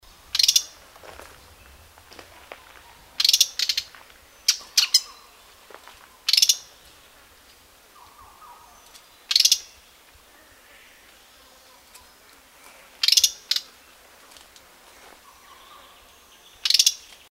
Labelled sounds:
Malagasy Brush Warbler (Nesillas typica)
- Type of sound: call
- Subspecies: typica
- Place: Mantadia National Park, Moramanga, Toamasina, Madagascar
- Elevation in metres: 950
- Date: 2013-11-17 10:30